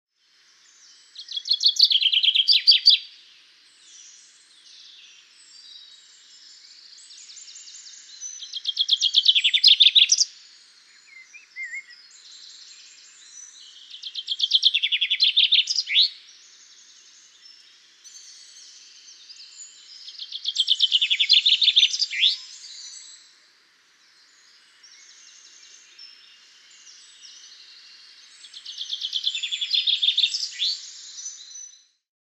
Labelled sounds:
Common Chaffinch (Fringilla coelebs)
- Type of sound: song
- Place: Makegembos, Munte, Oost-Vlaanderen, Belgium
- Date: 2011-04-02 09:15